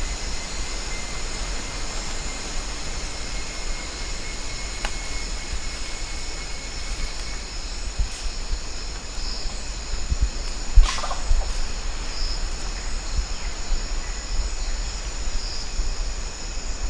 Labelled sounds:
Casqued Oropendola (Cacicus oseryi)
- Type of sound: call?